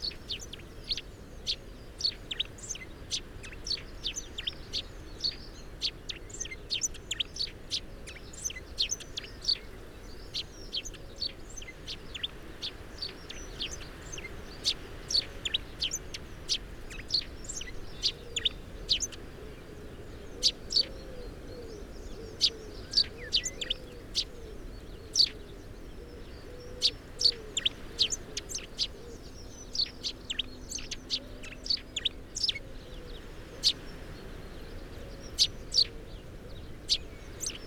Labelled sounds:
Eurasian Tree Sparrow (Passer montanus)
- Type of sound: call